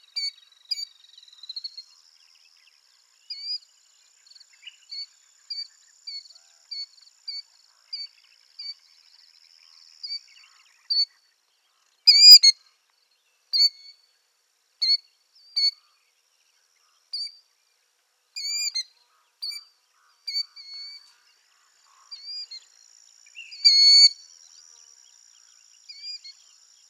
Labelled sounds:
Killdeer (Charadrius vociferus)
- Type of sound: call